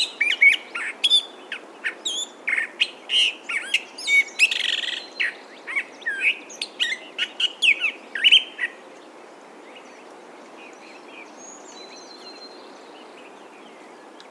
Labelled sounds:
Long-billed Thrasher (Toxostoma longirostre)
- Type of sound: song